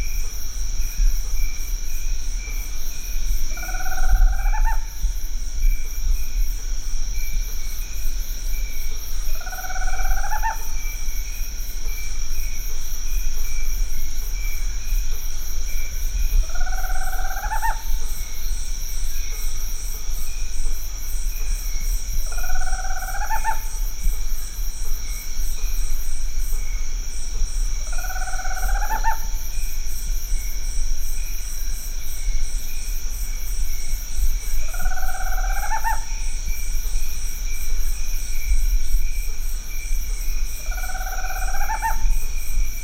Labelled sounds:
Tropical Screech Owl (Megascops choliba)
- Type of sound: song